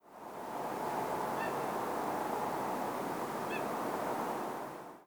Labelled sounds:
Eurasian Coot (Fulica atra)
- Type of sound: nocturnal flight call
- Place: Monument A Georges Brugmann (near Jette), Bruxelles, Belgium
- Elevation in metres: 40
- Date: 2020-03-16 23:05
- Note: NFC-recording: Editing +15db